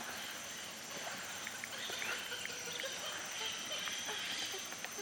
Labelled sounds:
Purple Gallinule (Porphyrio martinica)
- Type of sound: song
- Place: Porto Franco, Maranhão Ecopousada Brasil, Brazil
- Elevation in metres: 280
- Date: 2022-12-04 7:24